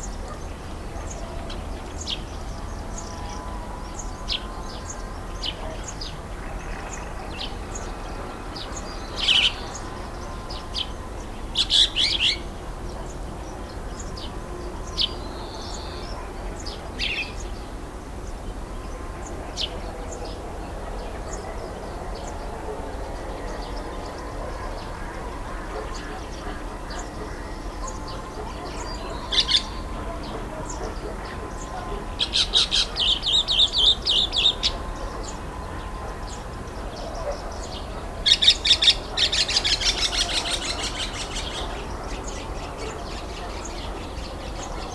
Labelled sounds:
Daurian Starling (Agropsar sturninus)